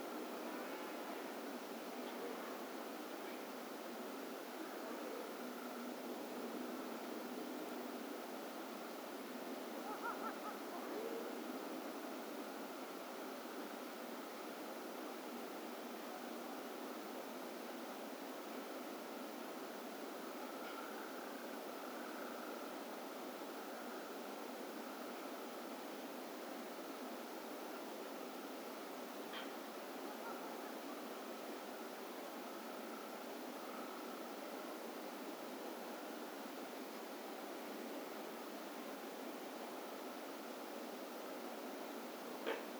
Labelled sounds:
Eurasian Eagle-Owl (Bubo bubo)
- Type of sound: call
- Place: Segarra (near Freixenet de Segarra), Lérida, Cataluña, Spain
- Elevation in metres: 650
- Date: 2020-03-01 20:00